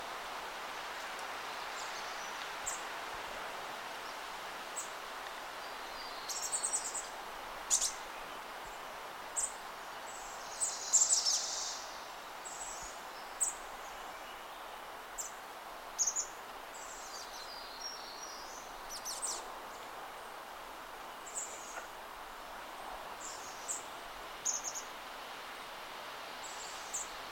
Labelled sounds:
Chestnut-backed Chickadee (Poecile rufescens)
- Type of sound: call, song
- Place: Center Road at Milepost 7.36 (across from Olympic Music Fest (near Quilcene), Jefferson County, Washington, United States
- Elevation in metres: 140
- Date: 2020-06-28 09:27
- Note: habitat mixed deciduous and coniferous forest. Birds in canopy of big leaf maple